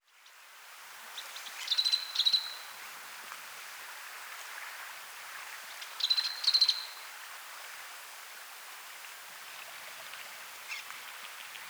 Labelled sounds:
Patagonian Forest Earthcreeper (Upucerthia saturatior)
- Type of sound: alarm call, call
- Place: Lonquimay, Malleco Province, Araucania, Chile
- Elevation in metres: 900
- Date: 2023-09-28 12:00